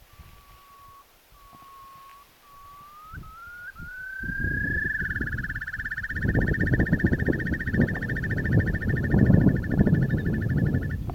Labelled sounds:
Eurasian Whimbrel (Numenius phaeopus)
- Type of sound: song
- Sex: male
- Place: Fjällnäs Härjedalen, Jämtlands län, Sweden
- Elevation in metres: 850
- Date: 2021-06-07 08:00